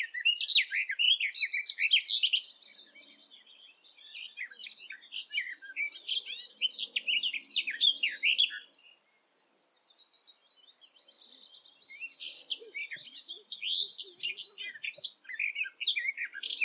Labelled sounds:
Garden Warbler (Sylvia borin)
- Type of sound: song